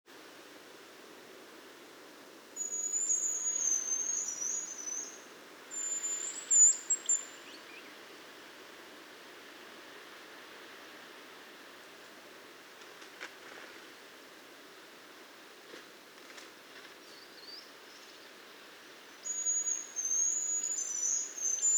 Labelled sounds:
Hazel Grouse (Tetrastes bonasia)
- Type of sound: call, song
- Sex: male
- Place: Tivedens National Park, Västergötland, Sweden
- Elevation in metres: 170
- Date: 2013-08-25 08:05
- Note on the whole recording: Probably young males display in a family group. At least 7 birds were seen